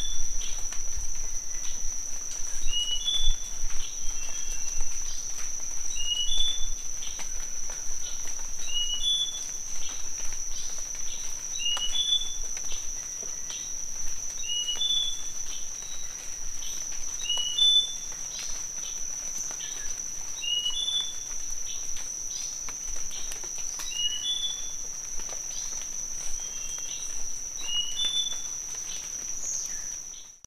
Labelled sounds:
Varied Solitaire (Myadestes coloratus)
- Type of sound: song